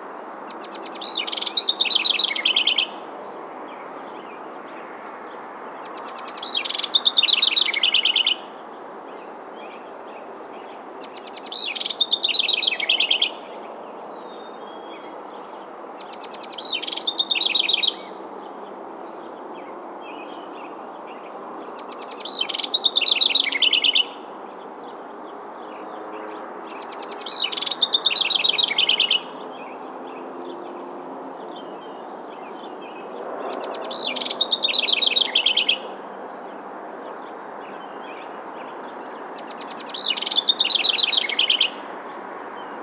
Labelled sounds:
House Wren (Troglodytes aedon)